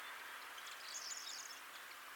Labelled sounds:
Corn Bunting (Emberiza calandra)
- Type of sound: call
- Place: Alt Camp (near El Pla de Santa Maria), Tarragona, Catalunya, Spain
- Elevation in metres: 320
- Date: 2020-10-27 08:00
- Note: high-pass filtered 1500Hz, db+